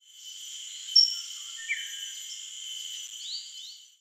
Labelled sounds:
Sakhalin Leaf Warbler (Phylloscopus borealoides)
- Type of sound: call
- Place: Sg Buloh Wetland Reserve (near Singapore), Singapore
- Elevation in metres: 0
- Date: 2021-02-09 12:30